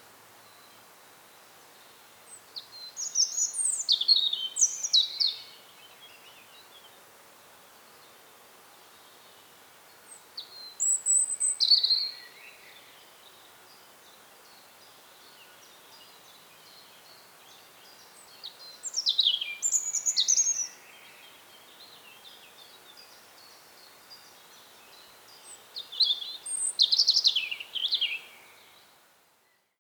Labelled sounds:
European Robin (Erithacus rubecula)
- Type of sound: song